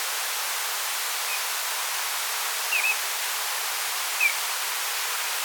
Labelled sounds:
Ruddy Turnstone (Arenaria interpres)
- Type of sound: nocturnal flight call
- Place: Long Meadow, Histon, Cambridge, United Kingdom
- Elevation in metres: 10
- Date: 2023-01-02 22:36
- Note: Normalised to -6 dB, 1000 Hz High-Pass filter applied